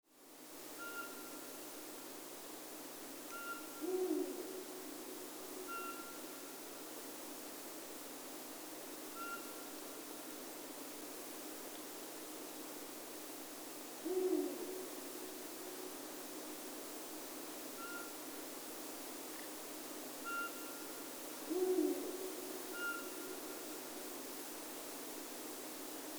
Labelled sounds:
Eurasian Eagle-Owl (Bubo bubo)
- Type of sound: song
- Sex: male
- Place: Västra Götaland, Sweden
- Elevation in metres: 160
- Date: 1990-03-12 00:00